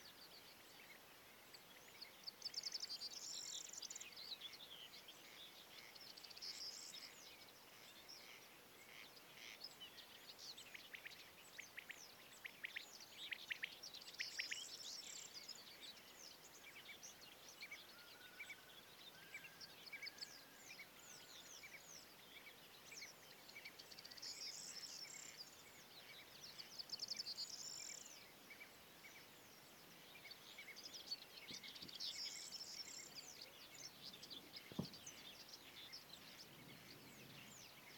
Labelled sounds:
Corn Crake (Crex crex)
- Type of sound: song